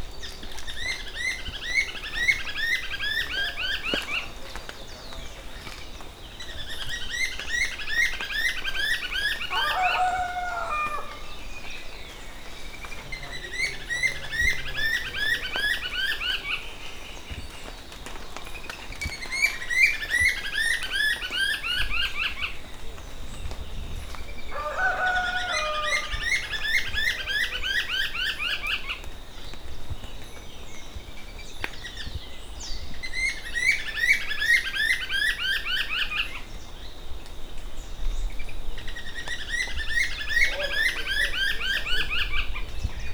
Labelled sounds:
Brown-billed Scythebill (Campylorhamphus pusillus)
- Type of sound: song
- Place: Santuario, Risaralda, Distrito de manejo integrado Planes de San Rafael, Colombia
- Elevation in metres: 2100
- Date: 2021-02-06 06:30